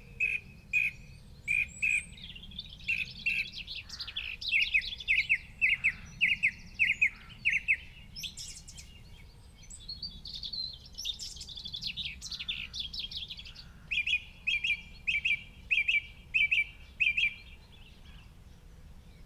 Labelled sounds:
Song Thrush (Turdus philomelos)
- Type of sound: song